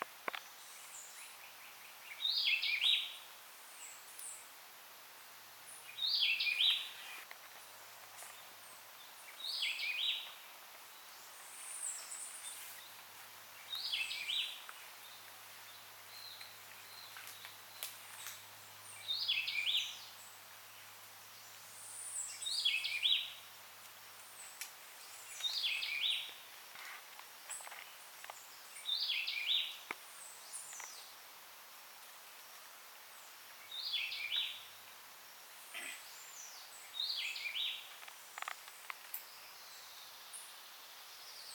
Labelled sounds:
Puerto Rican Vireo (Vireo latimeri)
- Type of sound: call
- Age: adult
- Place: Bosque Estatal de Cambalache (near Garrochales), Garrochales, Arecibo, Puerto Rico
- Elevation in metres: 30
- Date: 2023-02-18 07:30
- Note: Calls from single individual in forest. Early morning with slight drizzle rain